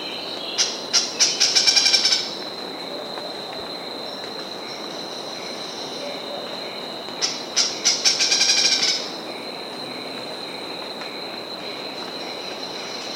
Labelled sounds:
Lineated Foliage-gleaner (Syndactyla subalaris)